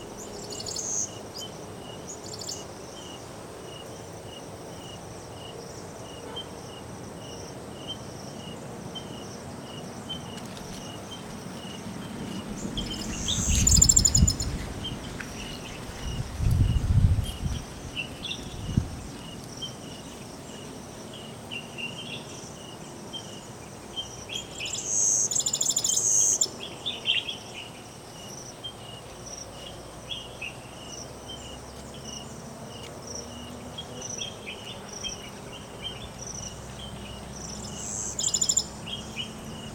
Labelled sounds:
Black-winged Red Bishop (Euplectes hordeaceus)
- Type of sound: song
- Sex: male
- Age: adult
- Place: Offinso Forest, Ghana
- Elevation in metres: 300
- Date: 2021-10-31 11:30